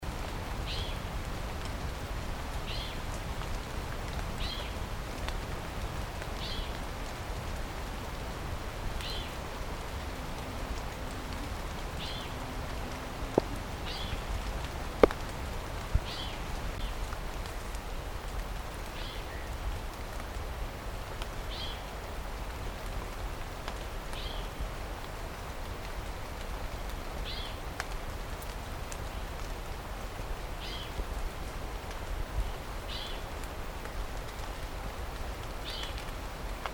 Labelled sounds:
Golden-winged Cacique (Cacicus chrysopterus)
- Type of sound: call
- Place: Parque Nacional Itatiaia (Hotel Simon), Rio de Janeiro, Brazil
- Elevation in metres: 1080
- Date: 2004-02-25